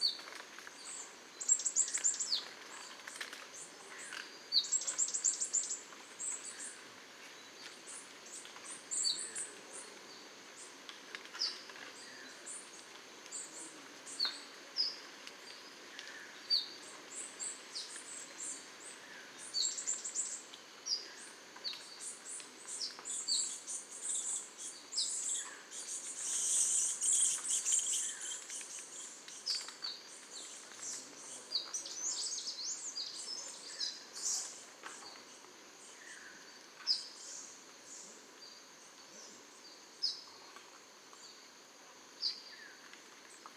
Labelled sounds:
Red-collared Myzomela (Myzomela rosenbergii)
- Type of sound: song